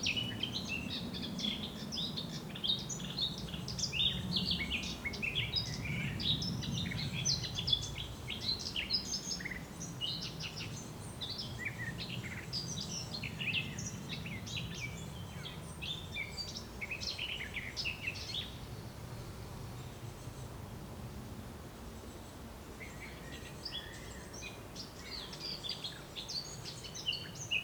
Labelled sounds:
Eurasian Blackcap (Sylvia atricapilla)
- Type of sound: song